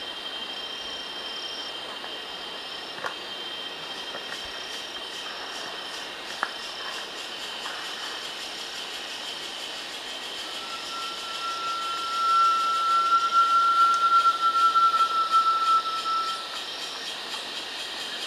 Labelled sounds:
Brazilian Tinamou (Crypturellus strigulosus)
- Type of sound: song